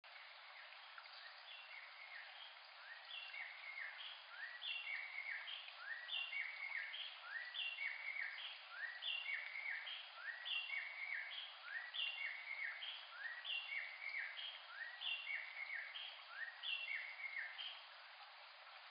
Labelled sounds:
White-edged Oriole (Icterus graceannae)
- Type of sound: song
- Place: Loja, Ecuador
- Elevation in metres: 480
- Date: 2014-04-22 08:30
- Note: Rainy season